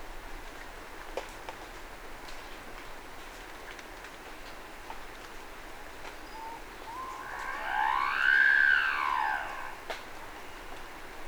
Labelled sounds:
Wattled Guan (Aburria aburri)
- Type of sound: song